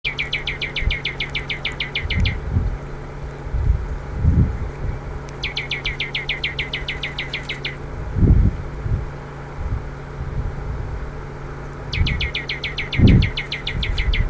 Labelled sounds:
Mangrove Vireo (Vireo pallens)
- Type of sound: song
- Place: Los Coloradas coastal strip, Yucatan, Mexico
- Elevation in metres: 10
- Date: 2012-05-02 9:41
- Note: Natural song. singer seen and photographed